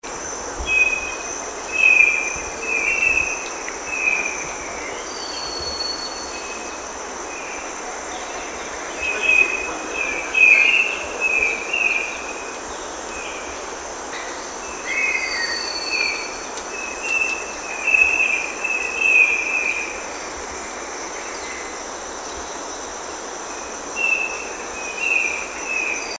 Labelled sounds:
Chestnut-backed Antbird (Poliocrania exsul)
- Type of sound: song
- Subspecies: occidentalis
- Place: Las Esquinas Rainforest Lodge, Puntarenas, Costa Rica
- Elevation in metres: 150
- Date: 2012-07-04